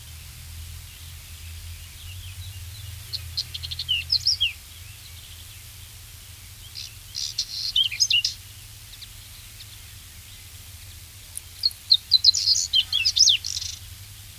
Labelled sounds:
Whinchat (Saxicola rubetra)
- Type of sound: song